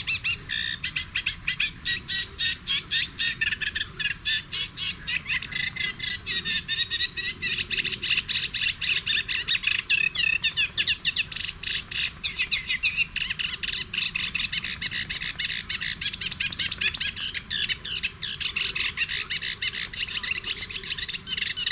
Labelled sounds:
Eurasian Reed Warbler (Acrocephalus scirpaceus)
- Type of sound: song